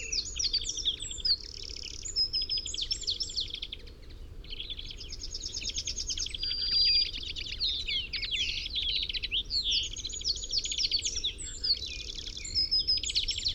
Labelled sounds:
Yellowhammer (Emberiza citrinella)
- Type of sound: song